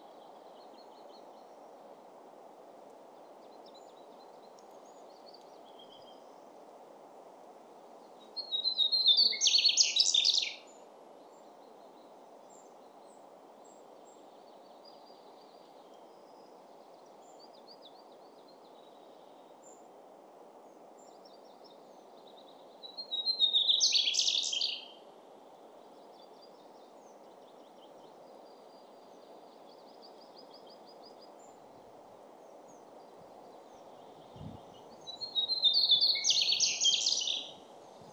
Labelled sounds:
Mugimaki Flycatcher (Ficedula mugimaki)
- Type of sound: song